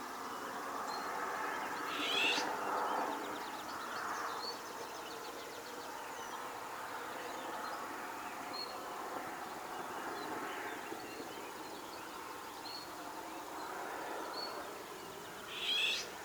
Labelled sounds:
Eurasian Golden Oriole (Oriolus oriolus)